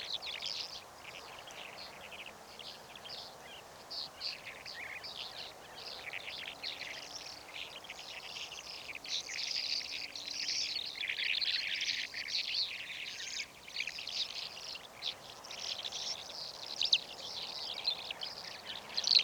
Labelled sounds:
Calandra Lark (Melanocorypha calandra)